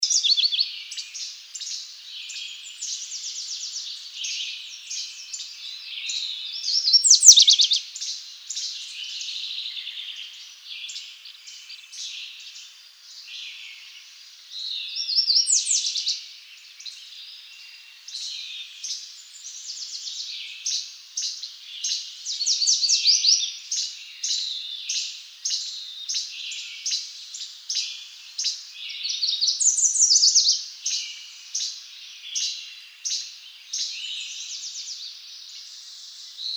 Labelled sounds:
Least Flycatcher (Empidonax minimus)
- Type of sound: call, song
- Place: Winifred, Fergus County, Montana, United States
- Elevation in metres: 700
- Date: 2014-06-05 08:09
- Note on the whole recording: tall floodplain forest; flycatcher interaction soft calls around 0:10 and 0:57; recording OK but noisy with other birds